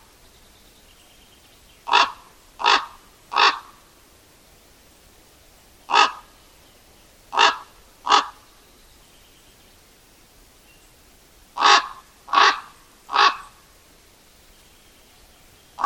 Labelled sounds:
Northern Raven (Corvus corax)
- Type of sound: call